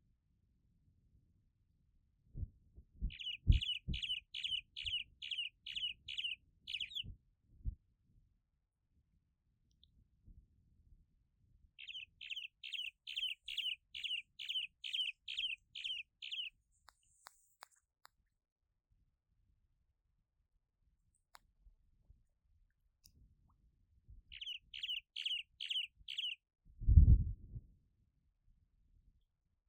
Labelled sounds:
Cuban Martin (Progne cryptoleuca)